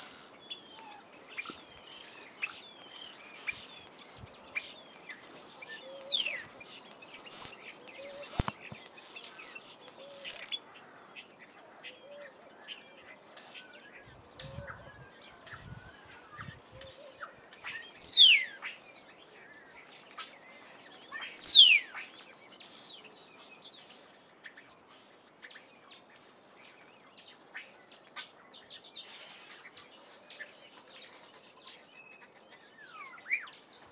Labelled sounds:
Common Starling (Sturnus vulgaris)
- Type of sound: song
- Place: Grahamstown, Western District, Eastern Cape, South Africa
- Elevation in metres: 600
- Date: 2021-07-18 16:00